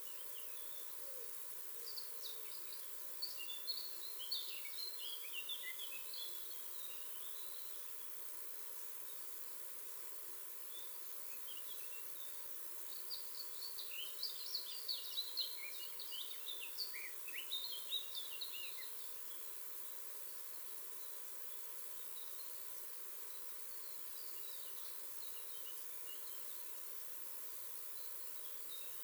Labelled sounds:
Eurasian Blackcap (Sylvia atricapilla)
- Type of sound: song